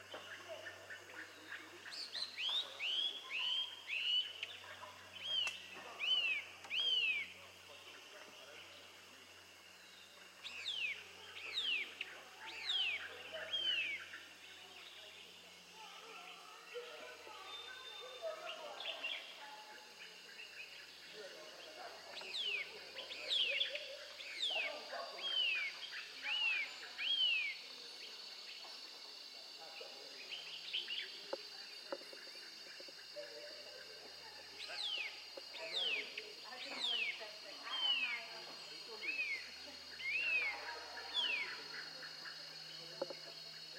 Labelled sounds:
Blue Cuckooshrike (Cyanograucalus azureus)
- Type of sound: call
- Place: Kakum National Park, Ghana
- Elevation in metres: 200
- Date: 2022-12-30 07:00